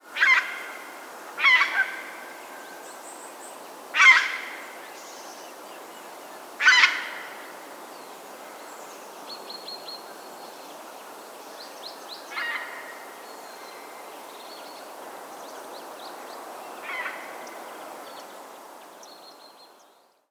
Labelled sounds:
Greater White-fronted Goose (Anser albifrons)
- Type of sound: call
- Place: Östersundom, Helsinki, Uusimaa, Finland
- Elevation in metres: 10
- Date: 2020-10-10 08:00